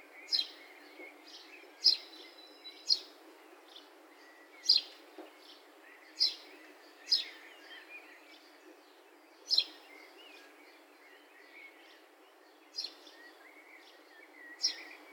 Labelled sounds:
House Sparrow (Passer domesticus)